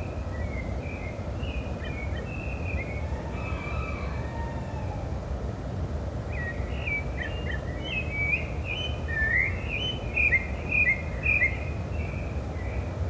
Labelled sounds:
Rufous-bellied Thrush (Turdus rufiventris)
- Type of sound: song